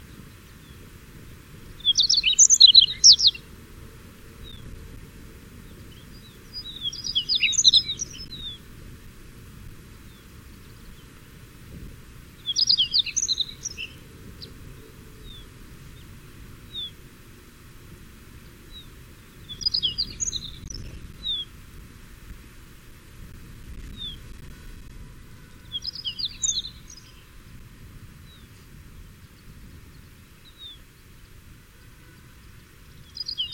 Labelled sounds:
Chinese Rubythroat (Calliope tschebaiewi)
- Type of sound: song